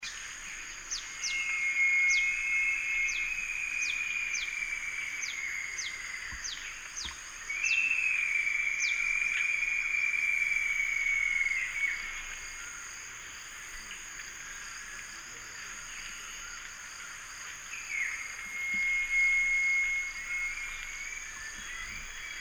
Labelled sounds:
Glossy-mantled Manucode (Manucodia ater)
- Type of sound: song
- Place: Km14 Boystown Road, Kiunga, Western Province, Papua New Guinea
- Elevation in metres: 30
- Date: 2007-06-29 07:00
- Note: Same individual as in XC408776